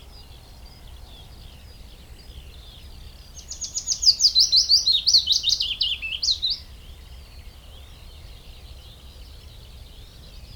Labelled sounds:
Willow Warbler (Phylloscopus trochilus)
- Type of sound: song